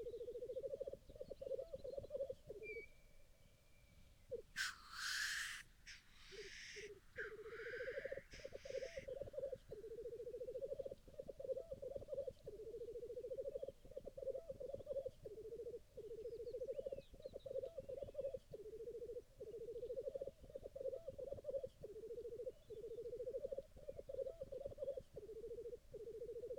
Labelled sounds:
Black Grouse (Lyrurus tetrix)